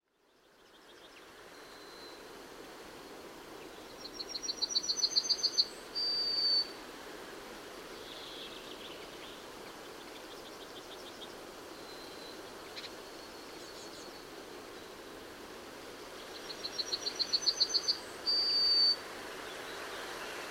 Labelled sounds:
Yellowhammer (Emberiza citrinella)
- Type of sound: song
- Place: Landsort, Nynäshamn Municipality, Stockholms län, Sweden
- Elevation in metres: 10
- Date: 2021-06-20 11:30